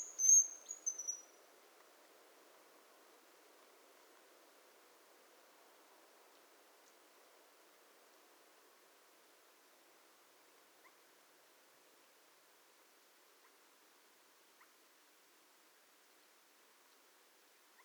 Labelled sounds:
Hazel Grouse (Tetrastes bonasia)